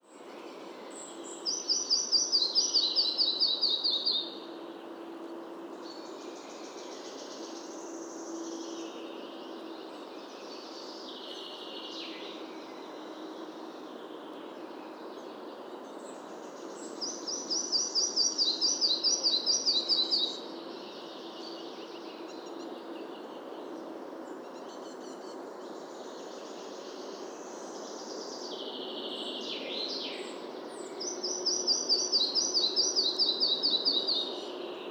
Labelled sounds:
Red-breasted Flycatcher (Ficedula parva)
- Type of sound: song
- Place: Ängsbacka, Umeå Municipality, Västerbottens län, Sweden
- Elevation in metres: 0
- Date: 2018-05-22 06:30